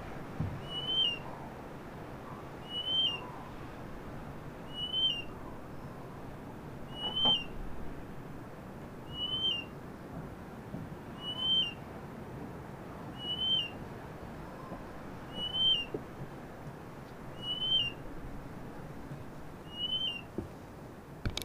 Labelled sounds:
Black-bellied Storm Petrel (Fregetta tropica)
- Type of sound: song